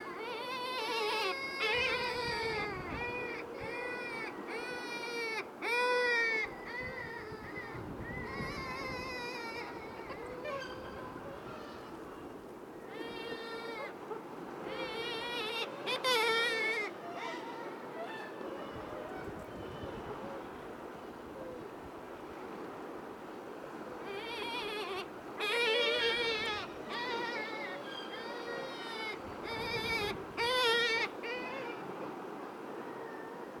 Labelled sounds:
Black-legged Kittiwake (Rissa tridactyla)
- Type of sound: alarm call, flight call
- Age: adult
- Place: Northumberland, England, United Kingdom
- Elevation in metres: 10
- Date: 1998-05-19 10:00
- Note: alarm moan in flight